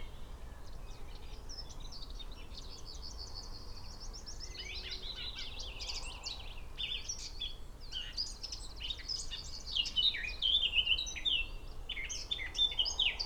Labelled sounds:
Eurasian Blackcap (Sylvia atricapilla)
- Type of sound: song